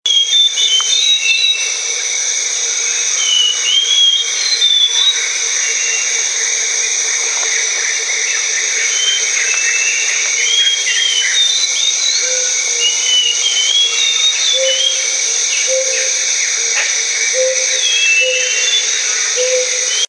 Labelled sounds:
Forest Robin (Stiphrornis erythrothorax)
- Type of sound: song
- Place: Rhoko Forest (Cercopan), Iko Esai, Cross River., Nigeria
- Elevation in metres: 150
- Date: 2015-04-04 08:10